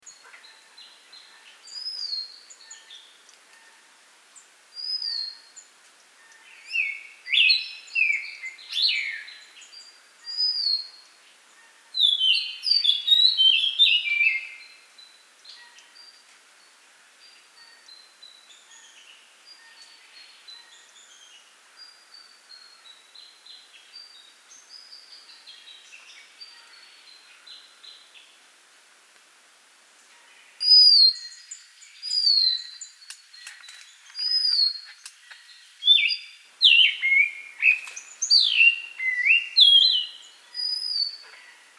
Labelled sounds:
Spot-throat (Modulatrix stictigula)
- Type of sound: call, song
- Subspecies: pressa
- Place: Uswun Unga Scarp Fores Nat Forest Reserve, above Uluti, Udzungwa Mts., Tanzania
- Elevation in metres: 1600
- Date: 2017-10-04 17:22